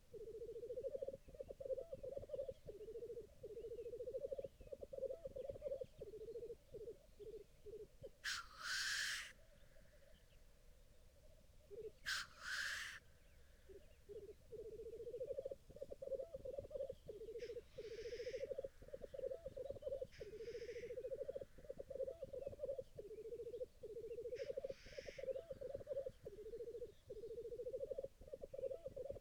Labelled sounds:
Black Grouse (Lyrurus tetrix)